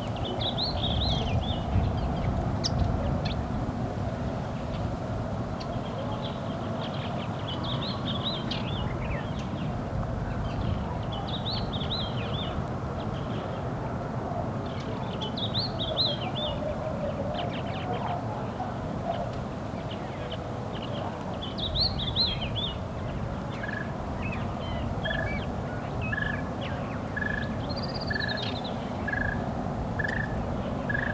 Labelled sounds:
Northern Crombec (Sylvietta brachyura)